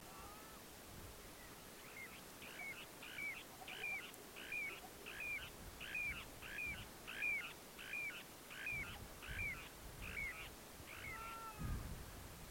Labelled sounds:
Little Ringed Plover (Charadrius dubius)
- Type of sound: call
- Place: Baatsagaan, Bayankhongor, Mongolia
- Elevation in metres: 1300
- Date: 2017-05-26 09:00